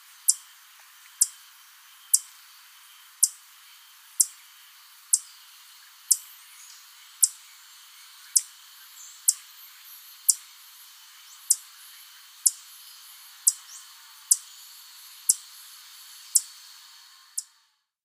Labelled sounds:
Black Jacobin (Florisuga fusca)
- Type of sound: call
- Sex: male
- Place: Reserva Ecológica de Guapi Açu (REGUA), RJ, Brazil
- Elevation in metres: 30
- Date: 2015-10-20 16:00